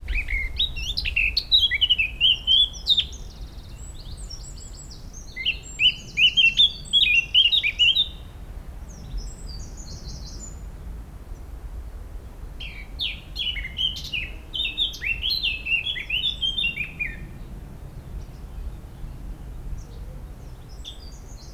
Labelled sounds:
Eurasian Blackcap (Sylvia atricapilla)
- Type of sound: others, song
- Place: Greater Bilbao (near Getxo), Bizkaia, Euskadi, Spain
- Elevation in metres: 80
- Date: 2018-07-17 11:30
- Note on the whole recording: Perching on a bush. Seems to be alternating with a nearby Eurasian wren behind me (much softer due to microphone directionality) and even reacting to "collisions". Sound Devices MixPre-3, AKG SE300b+CK98